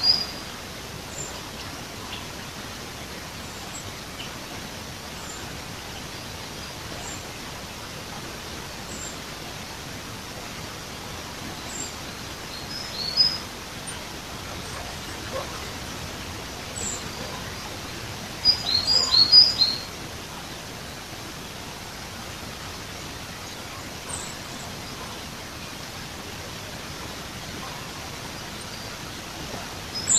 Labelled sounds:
Coal Tit (Periparus ater)
- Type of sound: song